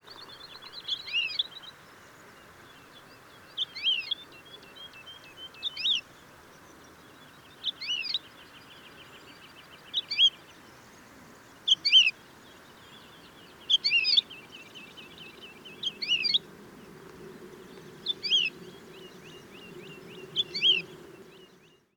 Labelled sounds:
Thekla's Lark (Galerida theklae)
- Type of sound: call
- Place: Arribes del Duero, Miranda, Spain
- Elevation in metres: 650
- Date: 2013-03-31 10:15